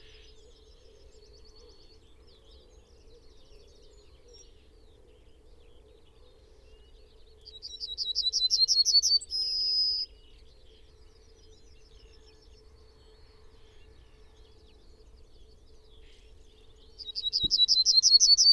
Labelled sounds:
Yellowhammer (Emberiza citrinella)
- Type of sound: song